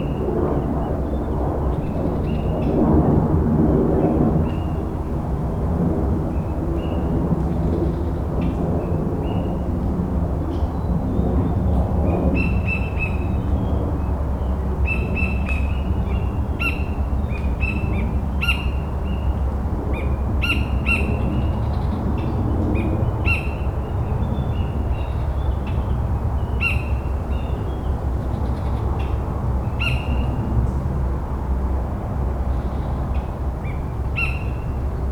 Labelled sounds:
Torresian Kingfisher (Todiramphus sordidus)
- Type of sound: call